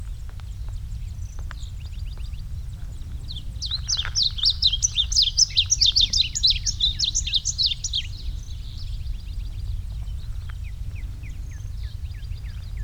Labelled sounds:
Varied Bunting (Passerina versicolor)
- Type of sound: song
- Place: Whitehouse Road, Green Valley, Pima County, Arizona, United States
- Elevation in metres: 1200
- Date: 2018-08-14 10:00